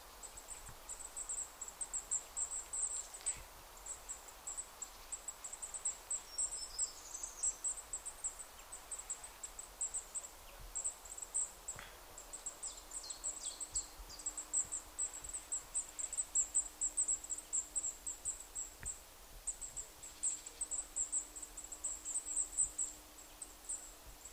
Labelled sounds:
Common Firecrest (Regulus ignicapilla)
- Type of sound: call